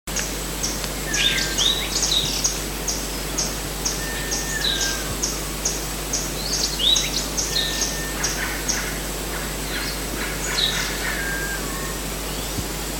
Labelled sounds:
White-lored Euphonia (Euphonia chrysopasta)
- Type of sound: song
- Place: Madre Selva II, Rio Orosa, Loreto, Peru
- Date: 1996-08-17